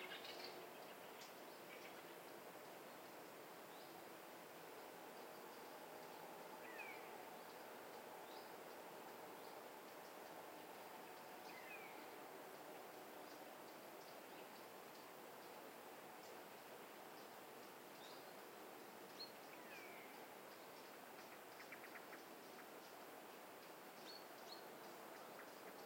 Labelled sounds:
Fieldfare (Turdus pilaris)